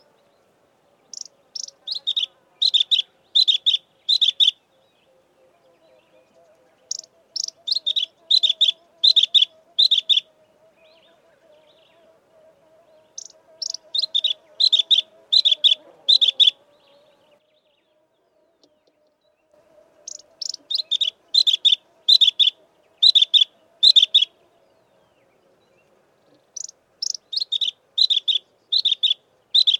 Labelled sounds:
Long-billed Crombec (Sylvietta rufescens)
- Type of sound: song
- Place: Makana Local Municipality (near KwaNdwanyana), Western District, Eastern Cape, South Africa
- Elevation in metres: 120
- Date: 2021-02-09 09:00